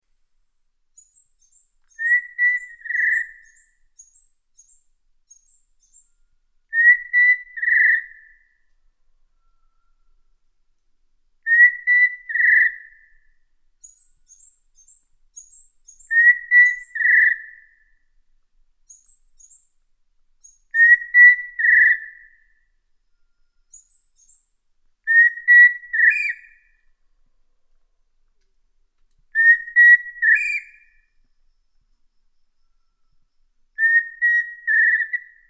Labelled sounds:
Pheasant Cuckoo (Dromococcyx phasianellus)
- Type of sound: song
- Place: PN Yaxhá, Petén, Guatemala
- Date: 2024-02-20 17:00